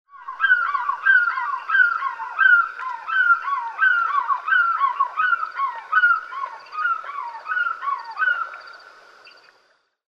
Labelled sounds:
African Fish Eagle (Haliaeetus vocifer)